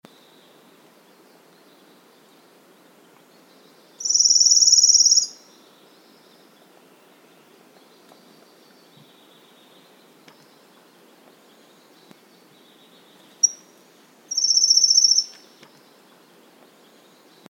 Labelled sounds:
Pale-legged Leaf Warbler (Phylloscopus tenellipes)
- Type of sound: song
- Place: Maoershan (nr Forest Research Station), Heilongjiang Province, China
- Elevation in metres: 360
- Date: 2012-07-13 05:20
- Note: This is the same bird as on XC114562. It was singing from tall mainly willow or willow-like trees within an overgrown man-made pond. The entire area was very swampy, with shallow flooded areas, grasses and herbs below the trees, as well as scattered bushes